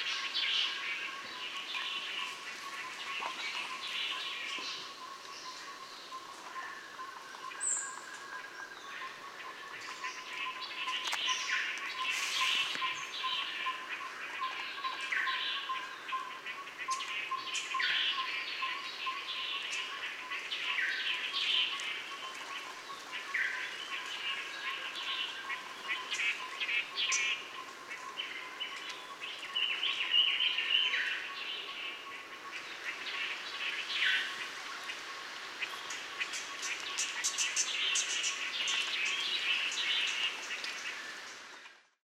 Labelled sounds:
Black-throated Wattle-eye (Platysteira peltata)
- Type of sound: song